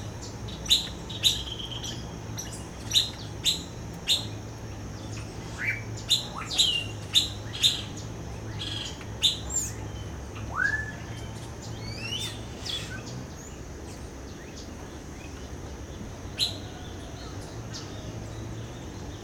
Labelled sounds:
Melodious Blackbird (Dives dives)